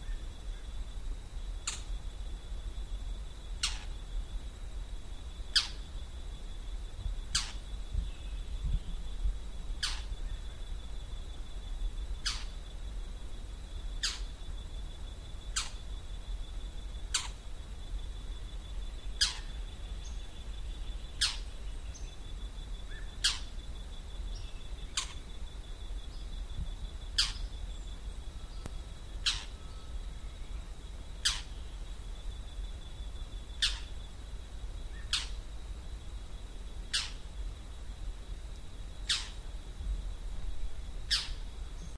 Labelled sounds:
Canebrake Groundcreeper (Clibanornis dendrocolaptoides)
- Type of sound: call